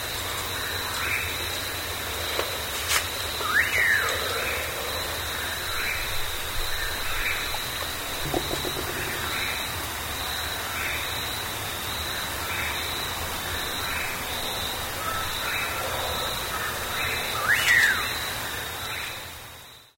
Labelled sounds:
Pauraque (Nyctidromus albicollis)
- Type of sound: song